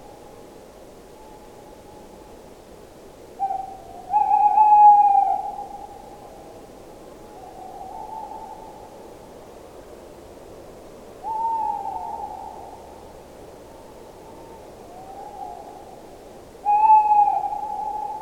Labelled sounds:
Tawny Owl (Strix aluco)